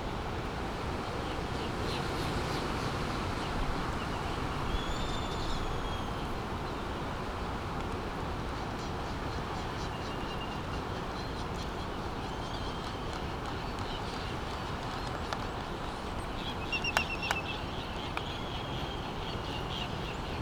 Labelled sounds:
Laysan Albatross (Phoebastria immutabilis)
- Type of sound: display